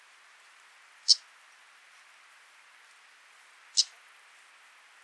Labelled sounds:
Marmora's Warbler (Curruca sarda)
- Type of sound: call
- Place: Arrondissement d'Arles (near Arles), Bouches-du-Rhone, Provence-Alpes-Côte d'Azur, France
- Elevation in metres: 0
- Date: 2022-04-03 10:00